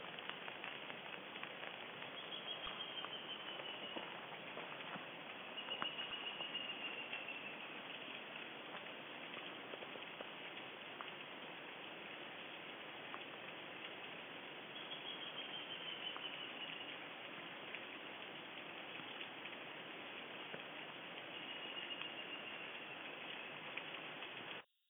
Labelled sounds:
Western Fire-eye (Pyriglena maura)
- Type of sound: begging call, song
- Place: Vía Antigua a Neiva, Mirador de los tucanes, Colombia
- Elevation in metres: 1300
- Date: 2016-09-17 07:00
- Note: Inside bush at tropical humid forest (1300m of altitud) at the amazonian slopes of eastern andes at south of Colombia. Black with a white spot on the upper neck. En matorrales bajos cerca a bosque tropical húmedo a unos 1300 metros de altura en el cañón del río Hacha, antigua vía de Florencia Caquetá a Huila en la vertiente amazónica de la cordillera oriental. Observado e identificado por la mancha blanca sobre plumaje negro (macho). Muy huidizo